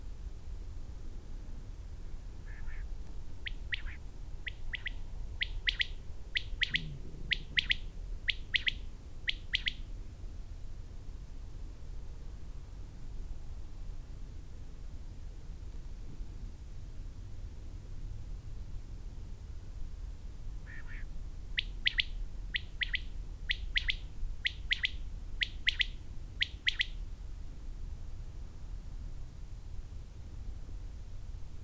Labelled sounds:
Common Quail (Coturnix coturnix)
- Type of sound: song
- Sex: male
- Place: Ryedale District (near Helperthorpe), North Yorkshire, England, United Kingdom
- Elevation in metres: 80
- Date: 2011-06-03 22:15